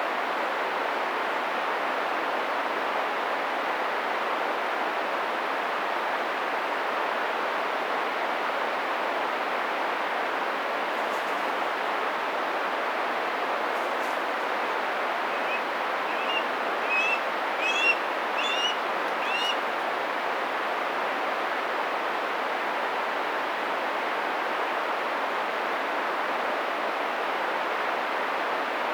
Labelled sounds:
Harris's Hawk (Parabuteo unicinctus)